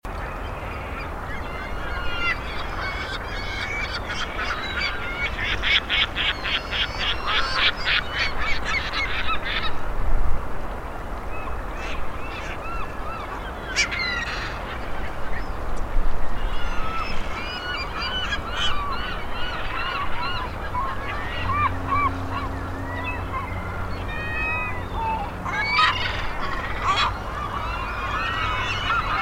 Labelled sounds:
California Gull (Larus californicus)
- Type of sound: call
- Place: Rocky Point Bird Observatory, Metchosin, Vancouver Island, BC, Canada
- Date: 2012-08-13 10:14
- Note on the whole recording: mostly adults Recorded on a Marantz PMD661 recorder using a Sennheiser ME66 microphone